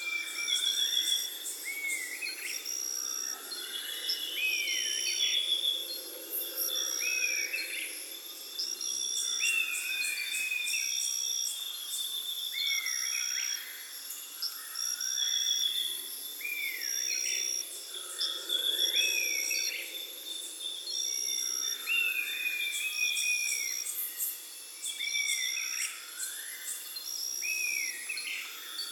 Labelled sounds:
Dusky-tailed Flatbill (Ramphotrigon fuscicauda)